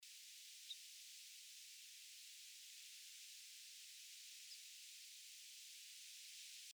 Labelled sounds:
Ortolan Bunting (Emberiza hortulana)
- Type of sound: call, flight call, migration, trekroep
- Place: Mookerhei, Mook en Middelaar, Limburg, Netherlands
- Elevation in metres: 40
- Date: 2018-09-02 04:28